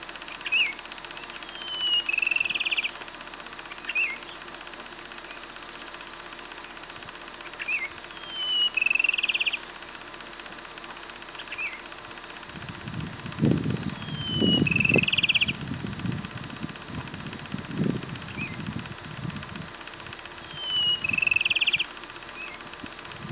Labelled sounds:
African Rock Pipit (Anthus crenatus)
- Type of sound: song
- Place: Kramberg lower slope, Aliwal North, Eastern Cape, South Africa
- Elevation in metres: 1900
- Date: 2006-04-25 10:30